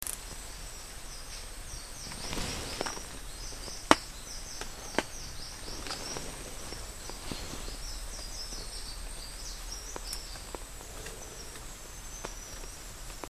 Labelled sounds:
Golden-fronted Whitestart (Myioborus ornatus)
- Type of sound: song
- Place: La Aurora, Galan, Yariguies, Santander, Colombia
- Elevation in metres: 2700